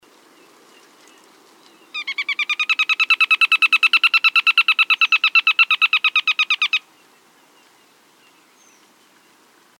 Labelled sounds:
Black-bellied Antwren (Formicivora melanogaster)
- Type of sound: call
- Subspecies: bahiae
- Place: Chapada do Araripe. National Forest above Barbalha, Brazil
- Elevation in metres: 900
- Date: 2001-11-15 06:16
- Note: Caatinga. Call by male. This is Call A in our DVD-ROM 'Birds of Brazil'